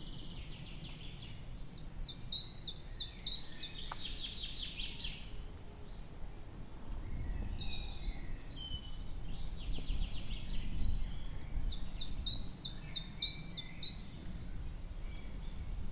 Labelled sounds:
Iberian Chiffchaff (Phylloscopus ibericus)
- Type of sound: song